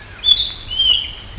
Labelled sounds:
Ringed Antpipit (Corythopis torquatus)
- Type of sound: song
- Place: Cocha Cashu Biological Station, Manu National Park, Peru
- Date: 2001-09-11
- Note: single song. Habitat: Evergreen lowland forest, Flood plain forest. Ref: CC7A316